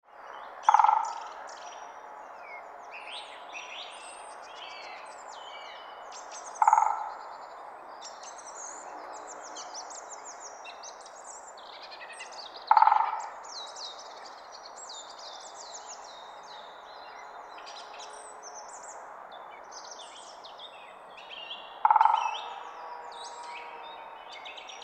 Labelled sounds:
Great Spotted Woodpecker (Dendrocopos major)
- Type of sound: drumming
- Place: Serskamp Bos, Wichelen, Oost-Vlaanderen, Vlaanderen, Belgium
- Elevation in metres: 30
- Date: 2017-02-19